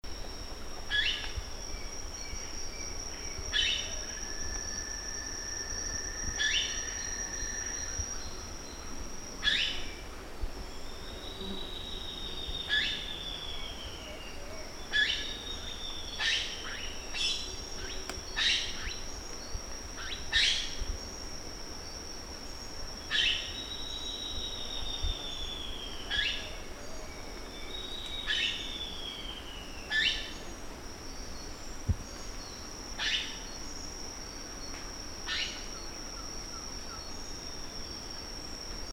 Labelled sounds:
Orange-cheeked Parrot (Pyrilia barrabandi)
- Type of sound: call
- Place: Chupinguaia, Rondônia, Brazil
- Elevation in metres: 340
- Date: 2014-03-18 09:30